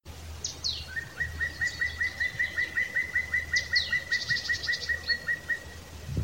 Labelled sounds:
Black Woodpecker (Dryocopus martius)
- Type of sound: song
- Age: adult
- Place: Klokočevik, Općina Garčin, Brodsko-posavska županija, Croatia
- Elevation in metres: 200
- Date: 2021-02-23 09:30